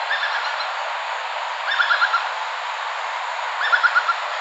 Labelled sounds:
Great Slaty Woodpecker (Mulleripicus pulverulentus)
- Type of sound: call
- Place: Gunung Raya, Langkawi, Malaysia
- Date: 2018-01-10 12:31